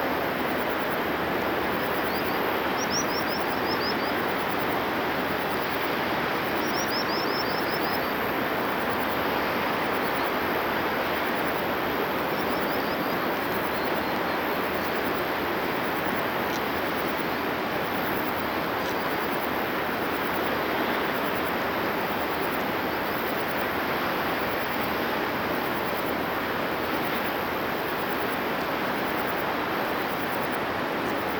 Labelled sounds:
Common Sandpiper (Actitis hypoleucos)